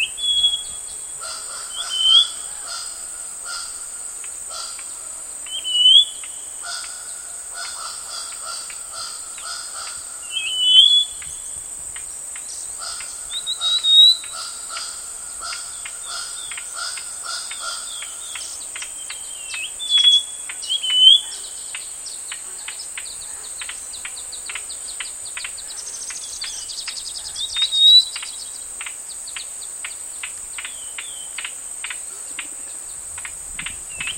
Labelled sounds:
Drab Whistler (Pachycephala griseonota)
- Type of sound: song